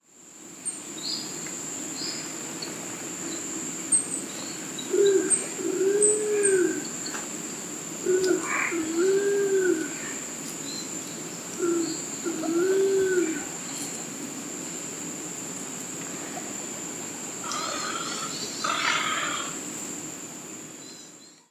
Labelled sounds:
Japanese Wood Pigeon (Columba janthina)
- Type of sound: song
- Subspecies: janthina
- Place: Kinsakubaru, Amami-Oshima, Kagoshima Prefecture, Japan
- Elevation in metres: 320
- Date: 2014-08-29 09:00